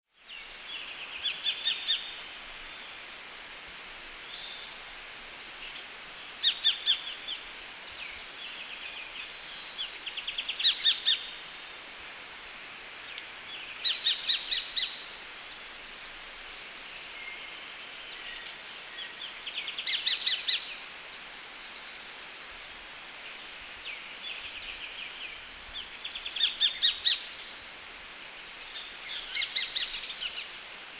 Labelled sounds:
Grey-capped Flycatcher (Myiozetetes granadensis)
- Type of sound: call
- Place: Hotel Villa Lapas, Tárcoles, Puntarenas, Costa Rica
- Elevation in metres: 50
- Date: 2016-07-28 05:53
- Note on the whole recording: Calling from telephone wire adjacent to secondary forest